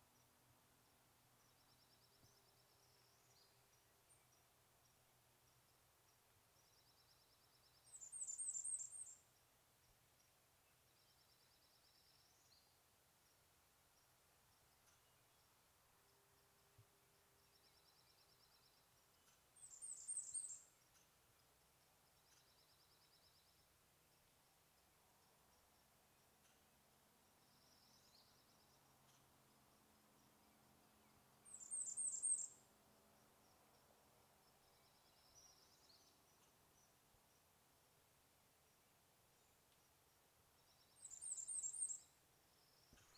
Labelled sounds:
Blackburnian Warbler (Setophaga fusca)
- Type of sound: song